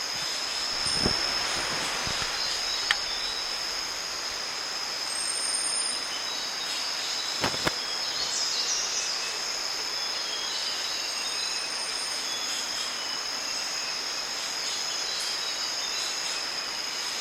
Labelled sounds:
Timor Stubtail (Urosphena subulata)
- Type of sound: call, song
- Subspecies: undescribed
- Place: Ili Moso, Wetar, Maluku Barat Daya, Maluku, Indonesia
- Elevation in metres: 1100
- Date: 2010-10-05 09:00
- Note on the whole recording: Pseeee Song plus high pitched call